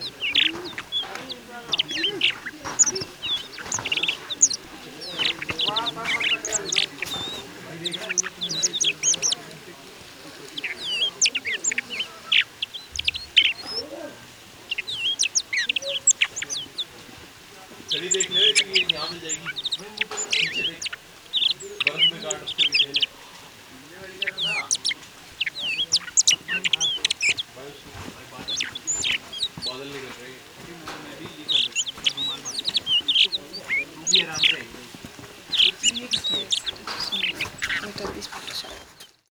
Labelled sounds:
Alpine Accentor (Prunella collaris)
- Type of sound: song
- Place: Tungnath, Uttarakhand, India
- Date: 2019-04-21 5:42